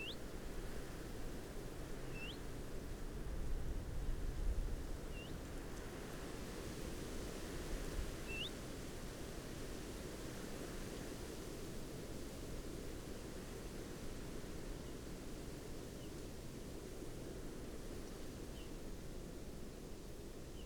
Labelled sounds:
Willow Warbler (Phylloscopus trochilus)
- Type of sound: call